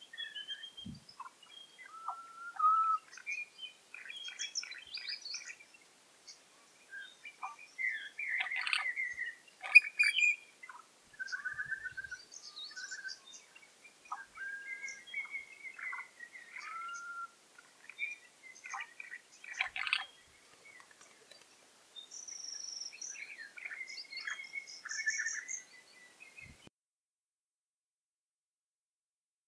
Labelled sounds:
Spiny-cheeked Honeyeater (Acanthagenys rufogularis)